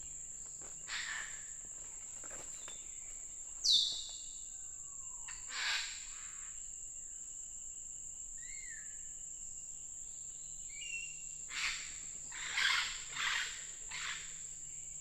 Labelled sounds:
Grey Parrot (Psittacus erithacus)
- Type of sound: song
- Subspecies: erithacus
- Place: Pico Papagaio, Principe, Sao Tome
- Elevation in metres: 600
- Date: 2013-02-13 10:00
- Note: African Grey Parrot calling from tree about 10 meters up from floor. Small group. Maybe 3 individuals